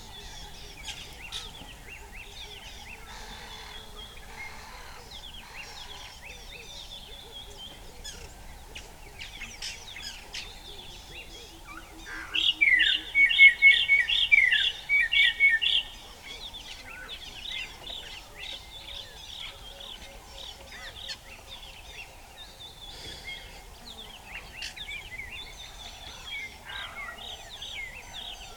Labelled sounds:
Collared Palm Thrush (Cichladusa arquata)
- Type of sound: song